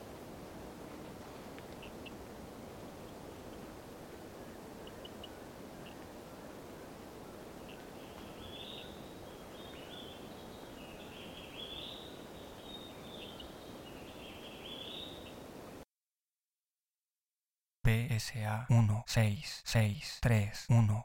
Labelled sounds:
Russet-crowned Warbler (Myiothlypis coronata)
- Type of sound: song
- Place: Huila, San Agustín, Reserva Los Yalcones, Cerca a la casa de la Reserva, Colombia
- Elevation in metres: 2500
- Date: 2005-08-17